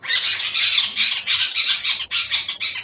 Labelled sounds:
Spotted Owlet (Athene brama)
- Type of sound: call
- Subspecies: brama
- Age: adult
- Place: Kurul, Alibag Taluka, Raigad District, Maharashtra, India
- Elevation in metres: 10
- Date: 2020-01-04 22:12
- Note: It was dark behind my house. The Spotted Owlet called just once and stooped